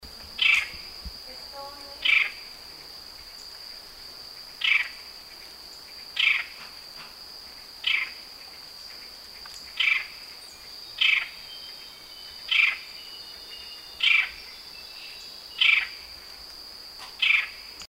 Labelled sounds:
Bar-winged Oriole (Icterus maculialatus)
- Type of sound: call
- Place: Finca Las Nubes, overlook 1, Guatemala
- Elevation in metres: 1200
- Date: 2013-03-07 10:00
- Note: Lone bird next to the trail foraging in the understory